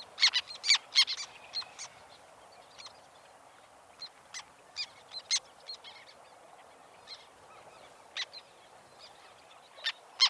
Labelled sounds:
Black Tern (Chlidonias niger)